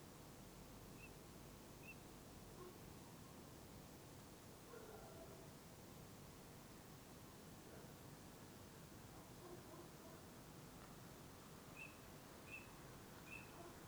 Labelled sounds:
Eurasian Teal (Anas crecca)
- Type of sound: nocturnal flight call
- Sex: male
- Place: Bondues, Nord, Hauts-de-France, France
- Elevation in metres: 20
- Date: 2024-03-06 00:00